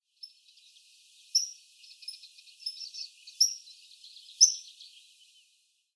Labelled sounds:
Eurasian Coot (Fulica atra)
- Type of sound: call
- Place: Angelteich Ruesdorfer Moor, Heide, Schleswig-Holstein, Germany
- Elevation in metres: 0
- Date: 2013-05-30 06:09